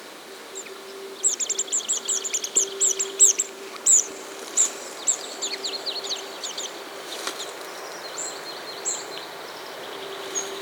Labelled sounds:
Olive-backed Pipit (Anthus hodgsoni)
- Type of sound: call, flight call, various calls in flight
- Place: Slyudyansky District, Irkutskaya oblast, Russian Federation
- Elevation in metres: 500
- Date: 2019-06-26 05:00